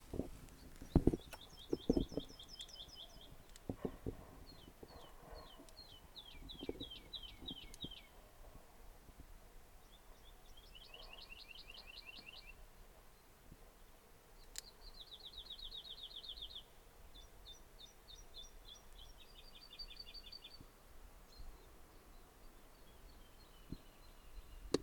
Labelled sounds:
Woodlark (Lullula arborea)
- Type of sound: song
- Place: Savignac-de-Miremont, Dordogne, Nouvelle-Aquitaine, France
- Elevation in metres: 130
- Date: 2021-01-25 08:00